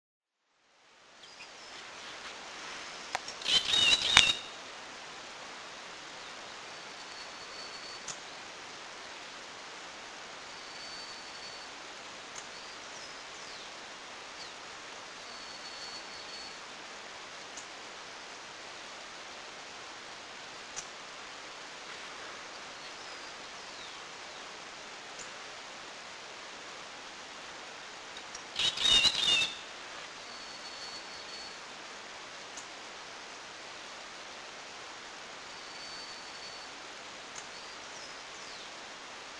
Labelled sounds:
Scarlet-bellied Mountain Tanager (Anisognathus igniventris)
- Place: Colombia/ Tolima /Santa Isabel/La Estrella, Colombia
- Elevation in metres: 3600
- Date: 2007-05-12 14:00